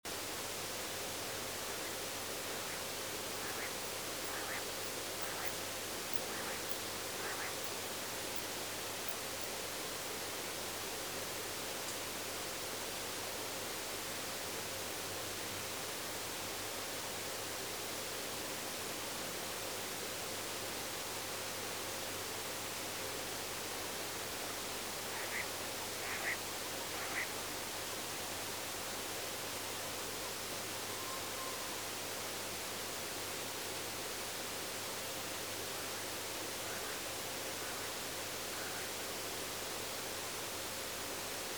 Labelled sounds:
Common Quail (Coturnix coturnix)
- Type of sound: call, nocturnal flight call
- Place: Sgeith Chùrr, Highland, Scotland, United Kingdom
- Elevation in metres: 220
- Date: 2020-06-02 01:51
- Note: Series of mau-wau type calls given in flight, recorded during nocmig session